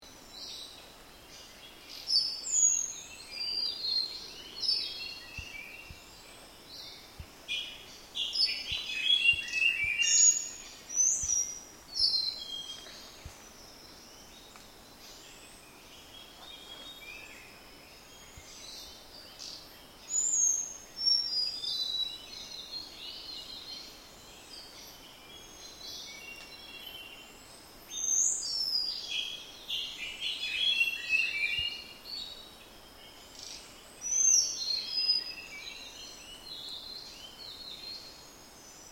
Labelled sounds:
White-throated Jungle Flycatcher (Vauriella albigularis)
- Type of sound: song
- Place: Negros; Patag, Philippines
- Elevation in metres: 840
- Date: 2010-05-16
- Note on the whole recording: Previously published on AVoCet as AV10820. Certainty: 100%. ID determined by: not specifically indicated; recordist normally sees birds recorded and indicates if any question. GPS: recordist's estimate